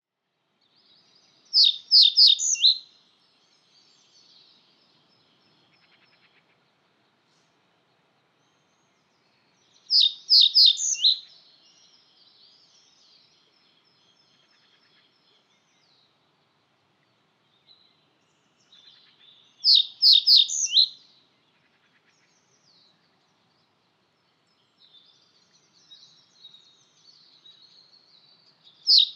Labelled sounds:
Common Reed Bunting (Emberiza schoeniclus)
- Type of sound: song
- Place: Bådahällan, Umeå Municipality, Västerbotten County, Sweden
- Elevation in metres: 0
- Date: 2023-05-07 07:00